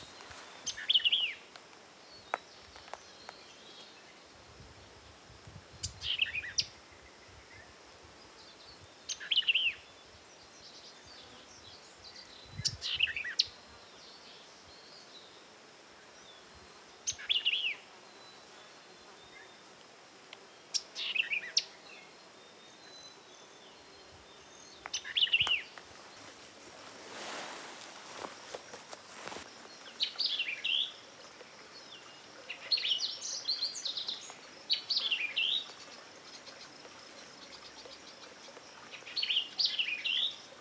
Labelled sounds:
White-eyed Vireo (Vireo griseus)
- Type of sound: song
- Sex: male
- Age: adult
- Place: Lory State Park, Larimer County, Colorado, United States
- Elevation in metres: 1700
- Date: 2020-06-12 17:15